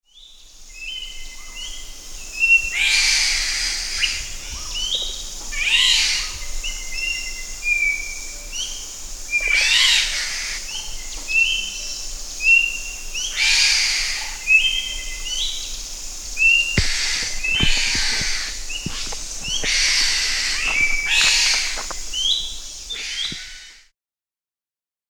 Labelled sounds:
Maroon Oriole (Oriolus traillii)
- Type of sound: alarm call
- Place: Mang Den, Vietnam
- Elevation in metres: 1250